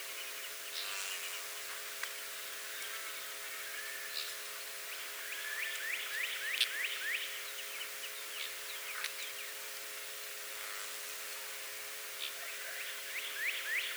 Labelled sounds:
Bronzed Cowbird (Molothrus aeneus)